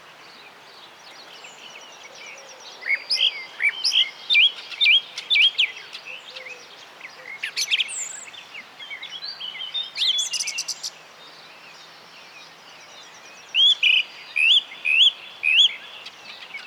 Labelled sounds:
Song Thrush (Turdus philomelos)
- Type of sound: song